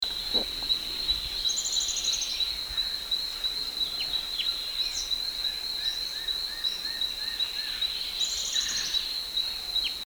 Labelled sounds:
Ornate Stipplethroat (Epinecrophylla ornata)
- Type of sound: call, song
- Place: Palos Blancos, Sud Yungas, Departamento de La Paz, Bolivia
- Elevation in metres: 900
- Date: 2019-10-15 08:11
- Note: An, for me, inaudible, very high frequency song. The bird was near a bamboo stand together with Upland Antshrike